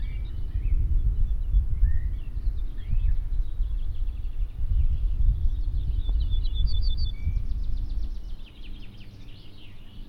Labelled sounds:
Ortolan Bunting (Emberiza hortulana)
- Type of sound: song
- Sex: male
- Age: adult
- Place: Nienburg/Weser (near Steyerberg), Detmold, Lower Saxony, Germany
- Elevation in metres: 30
- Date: 2022-05-22 12:30